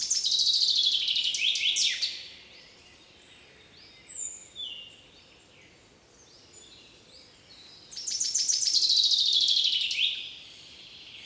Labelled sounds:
Common Chaffinch (Fringilla coelebs)
- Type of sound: song